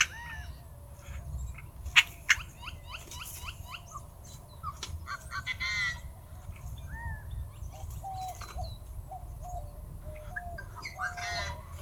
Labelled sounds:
Yellow-headed Blackbird (Xanthocephalus xanthocephalus)